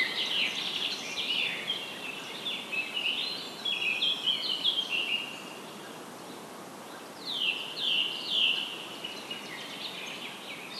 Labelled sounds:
Song Thrush (Turdus philomelos)
- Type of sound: song